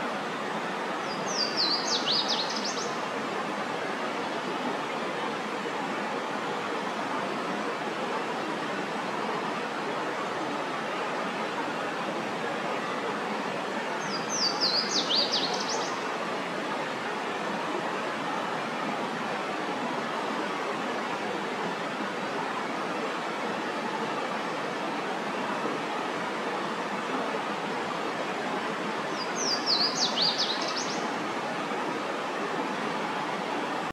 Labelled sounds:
Louisiana Waterthrush (Parkesia motacilla)
- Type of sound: song